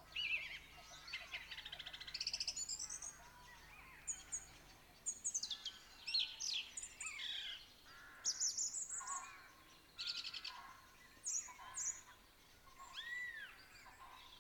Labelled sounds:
Song Thrush (Turdus philomelos)